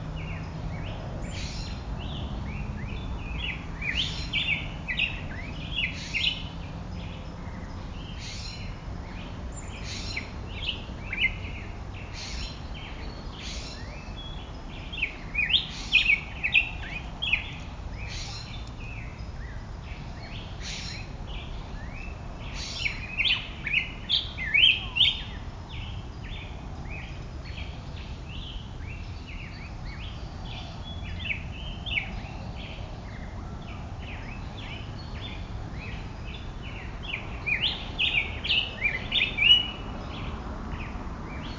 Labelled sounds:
Black-headed Grosbeak (Pheucticus melanocephalus)
- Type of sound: song